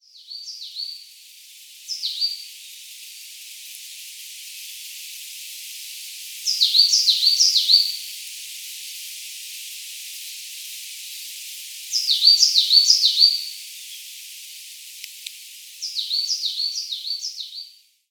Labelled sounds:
Coal Tit (Periparus ater)
- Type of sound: song
- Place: Cesiomaggiore, Provincia di Belluno, Veneto, Italy
- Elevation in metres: 1200
- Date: 2017-06-11 09:30
- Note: - Editing: high pass filter, low pass filter, normalize, noise reduction - habitat: mixed forest (mostly beech and spruce), southern slope